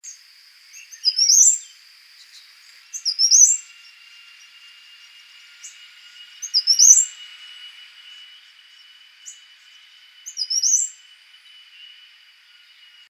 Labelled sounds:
Isthmian Wren (Cantorchilus elutus)
- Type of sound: song
- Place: La Finca Suiza, Fortuna NP, Chiriqui, Panama., Panama
- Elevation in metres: 1500
- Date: 2010-04-15 08:00